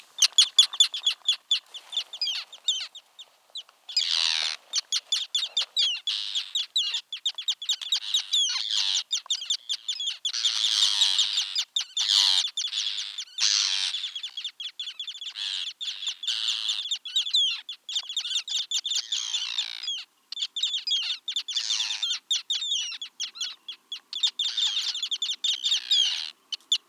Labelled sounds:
Arctic Tern (Sterna paradisaea)
- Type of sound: flight call
- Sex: female
- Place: Reykhólar, Westfjords Region, Iceland
- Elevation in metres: 10
- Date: 2018-07-18 23:00